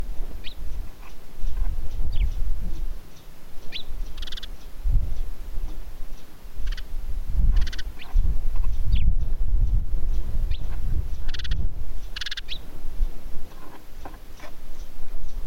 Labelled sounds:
Desert Sparrow (Passer simplex)
- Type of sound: begging call, call, song
- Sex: female, male
- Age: adult, juvenile
- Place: Hassilabied, Errachidia Province, Drâa-Tafilalet, Morocco
- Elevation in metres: 750
- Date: 2022-04-15 18:00